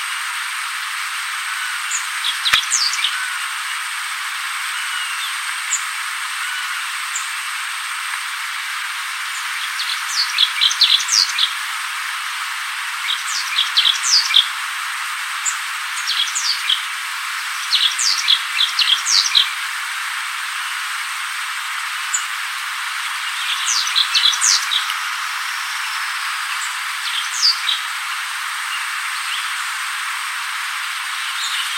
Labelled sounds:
Mexican Chickadee (Poecile sclateri)